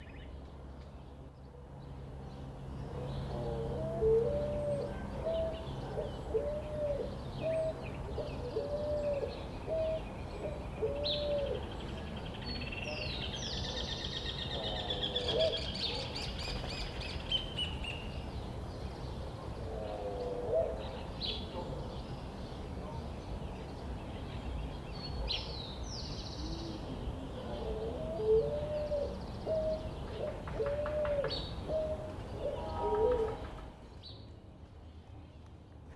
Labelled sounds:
Picazuro Pigeon (Patagioenas picazuro)
- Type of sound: song
- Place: Rosario, Santa Fe, Argentina
- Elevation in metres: 30
- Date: 2021-08-15 09:30
- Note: Individuo posado en un cable de luz. Zona urbana a cercanias de una via de tren. El sonido final es la bocina del mismo